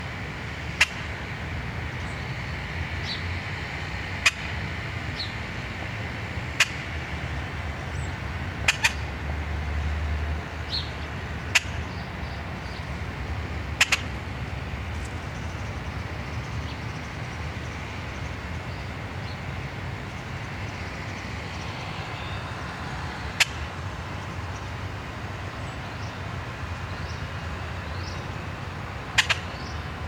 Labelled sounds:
Great-tailed Grackle (Quiscalus mexicanus)
- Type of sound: call
- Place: Universidad Michoacana university campus, Morelia, Mexico
- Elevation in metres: 1900
- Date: 2011-05-10